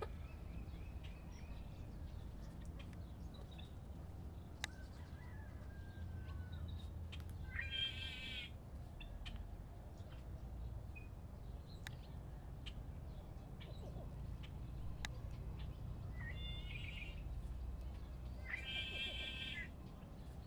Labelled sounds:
Red-winged Blackbird (Agelaius phoeniceus)
- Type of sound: song